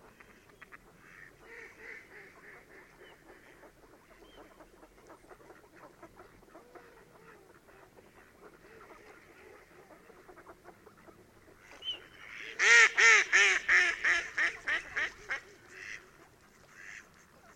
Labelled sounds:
Mallard (Anas platyrhynchos)
- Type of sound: call